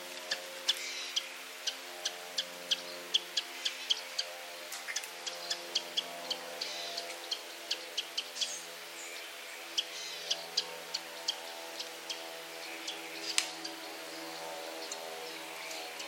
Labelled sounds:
Winter Wren (Troglodytes hiemalis)
- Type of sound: call
- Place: Mineral Wash, Bill Williams River NWR, La Paz County, Arizona, United States
- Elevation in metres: 170
- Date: 2014-11-02 10:30
- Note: Documentation for an extralimital record. Calling from dense vegetation and flood debris adjacent to a flowing beaver pond on the Bill Williams River